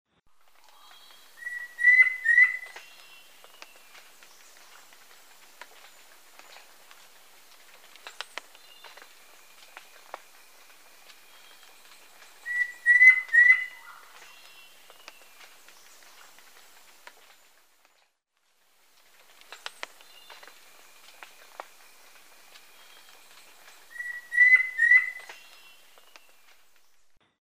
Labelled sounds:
Yellow-breasted Antpitta (Grallaria flavotincta)
- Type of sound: song
- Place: Pichincha: Tandayapa ridge 3 km SSW Tandayapa, Ecuador
- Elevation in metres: 2200